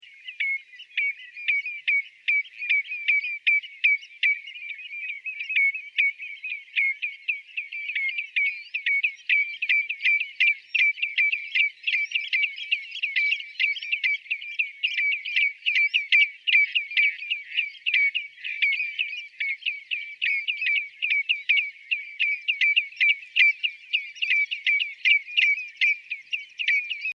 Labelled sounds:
Common Redshank (Tringa totanus)
- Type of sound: song
- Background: (Achtergrond: Wilde Eend)
- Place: Lauwersmeer, Friesland, Netherlands
- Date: 2008-05-11 06:20